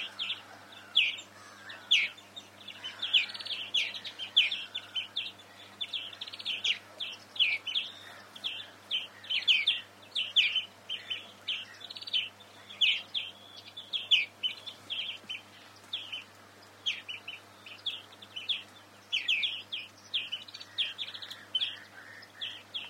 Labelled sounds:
European Greenfinch (Chloris chloris)
- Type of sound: call